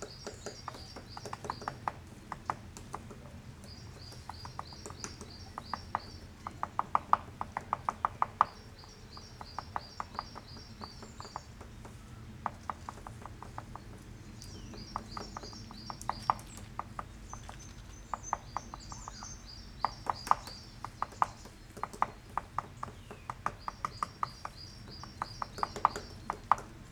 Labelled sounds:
Great Spotted Woodpecker (Dendrocopos major)
- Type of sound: call